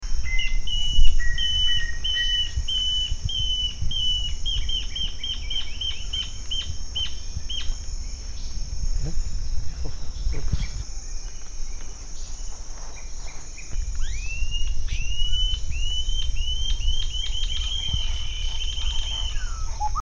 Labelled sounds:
Rufous-tailed Jacamar (Galbula ruficauda)
- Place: El canon del Rio Claro, Antioquia, Colombia
- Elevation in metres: 600
- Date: 2008-02-05 08:10
- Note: Cut the pause in between